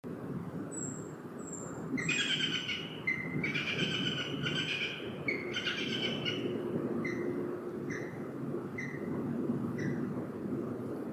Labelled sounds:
Grey-headed Woodpecker (Picus canus)
- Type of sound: alarm call, call
- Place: Augsburg, Siebentischwald, east of past Behringer Hof, Germany
- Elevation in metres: 500
- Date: 2017-08-14 19:30
- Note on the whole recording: "'frightening call' & 'anxiety calls-[kjuk calls]'" -- in mixed forest -- sound was trapped (!) ..habi:'TANE.a-TÜ-REWE' ---- this is a 4 days lasting try to record birds in moult -...i fastened my recorder on a little tree, in a seldom of humans entered place in mixed forest -- ...sorry for the 'not so nice' acustis-noise-polution: this is a waterfall of river Lech -- ( ...and cars and train of some km's away routs)